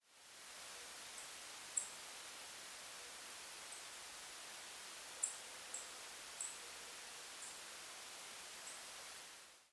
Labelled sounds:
Song Thrush (Turdus philomelos)
- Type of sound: call, flight call
- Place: Genova, Città Metropolitana di Genova, Liguria, Italy
- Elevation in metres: 440
- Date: 2020-12-07 11:19